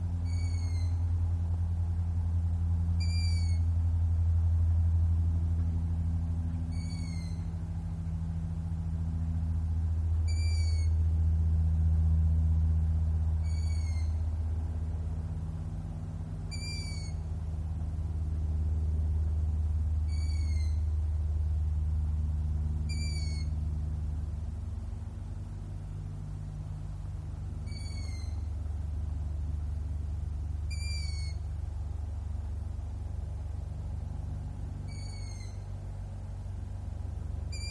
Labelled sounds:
Long-eared Owl (Asio otus)
- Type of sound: begging call